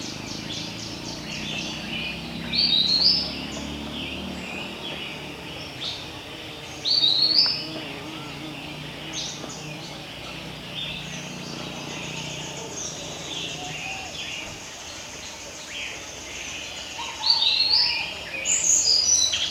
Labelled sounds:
Grey-headed Canary-flycatcher (Culicicapa ceylonensis)
- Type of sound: song